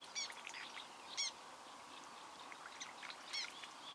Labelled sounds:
Black Tern (Chlidonias niger)
- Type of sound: flight call
- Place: Landkreis Vorpommern-Greifswald (near Murchin), Mecklenburg-Vorpommern, Germany
- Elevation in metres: 0
- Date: 2020-07-18 07:30